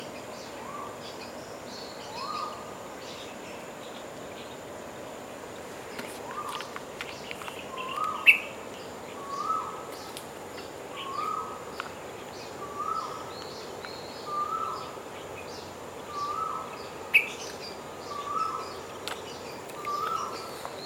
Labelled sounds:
Yellow-vented Bulbul (Pycnonotus goiavier)
- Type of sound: call, song
- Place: Satay by the Bay, Singapore
- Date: 2019-04-02 06:56